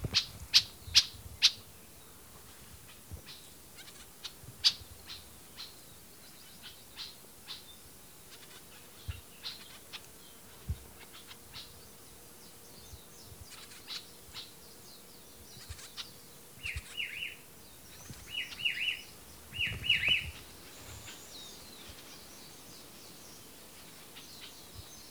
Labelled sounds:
Kauai Elepaio (Chasiempis sclateri)